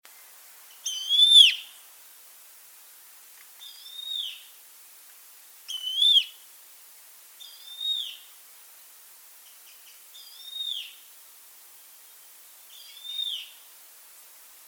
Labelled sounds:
Stripe-backed Antbird (Myrmorchilus strigilatus)
- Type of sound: call
- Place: Estancia Perforacion, Santa Cruz dept., Bolivia
- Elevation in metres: 480
- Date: 2001-09-26 08:30